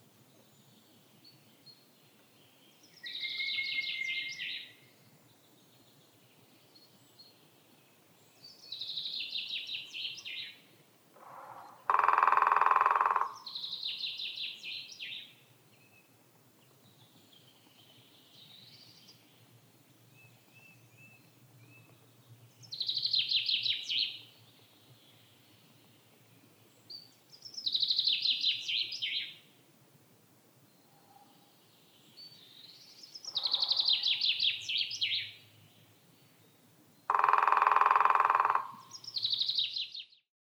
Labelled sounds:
Grey-headed Woodpecker (Picus canus)
- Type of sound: drums and call